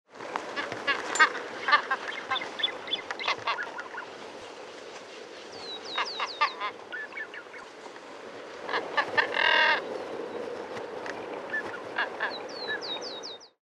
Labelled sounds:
Upland Goose (Chloephaga picta)